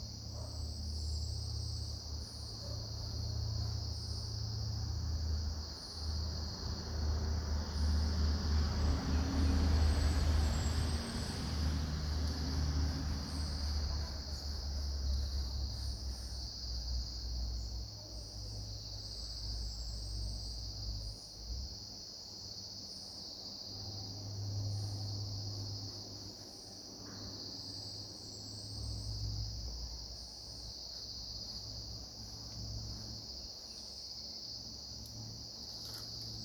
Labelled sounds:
Bicol Ground Warbler (Robsonius sorsogonensis)
- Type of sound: song